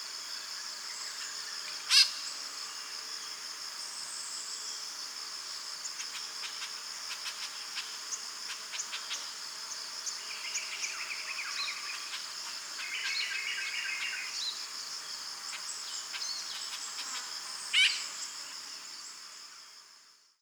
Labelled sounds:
White-breasted Woodswallow (Artamus leucorynchus)
- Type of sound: call